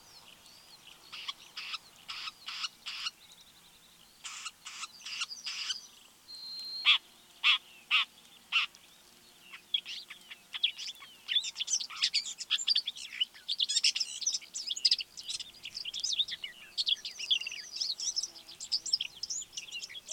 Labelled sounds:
Red-backed Shrike (Lanius collurio)
- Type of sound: alarm call, call, song
- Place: Grystaviken, Enköping, Uppsala län, Sweden
- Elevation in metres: 0
- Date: 2021-05-16 12:05